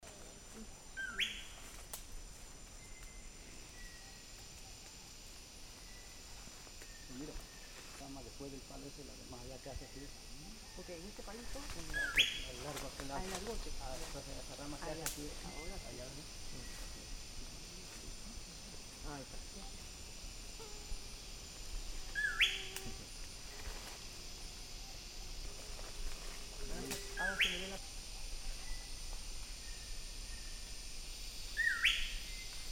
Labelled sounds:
Rufous Piha (Lipaugus unirufus)
- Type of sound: Call
- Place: El Chorogo, Puerto Armuelles, Chiriquí, Panama
- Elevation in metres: 300
- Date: 2010-02-15